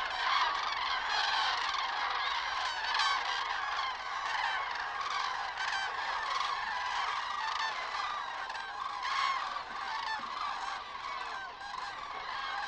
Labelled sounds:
Common Crane (Grus grus)